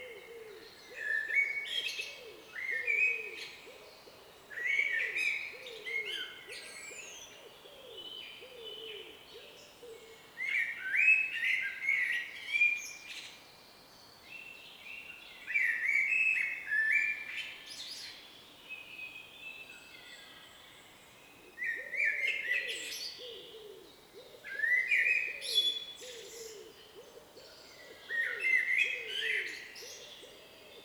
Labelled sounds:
Common Blackbird (Turdus merula)
- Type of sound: song